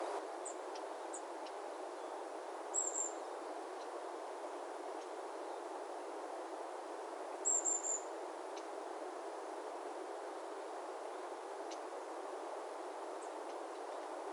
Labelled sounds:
Long-tailed Tit (Aegithalos caudatus)
- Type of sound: alarm call, call, song
- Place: Siebentischwald, Augsburg, Bavarian Swabia, Bavaria(katta 1), Germany
- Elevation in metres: 500
- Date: 2016-02-13 11:00
- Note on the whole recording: in mixed forest -- sound was trapped -- "Longtailed Tit!,call while feeding & alarm call" ---: [2:45-3:28] are " call while courtship by (male?) Parus major" -& "Great Tit also warning call"+"Blue Tit!,alarm-[3:42] & call-[4:03]"+"Garrulus glandarius,call-[3:59+4:58] & buzzard call-[5:16]"+"Reg. regulus,song-[from 5:01])"